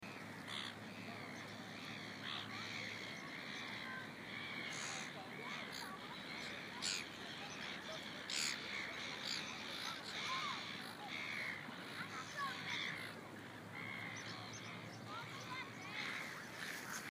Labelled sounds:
Black-billed Gull (Chroicocephalus bulleri)
- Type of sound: call
- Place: Wanaka, Queenstown Lakes District, Otago, New Zealand
- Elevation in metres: 280
- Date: 2014-09-29 12:00
- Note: A large of birds roosting on a sandy beach between a lake and a park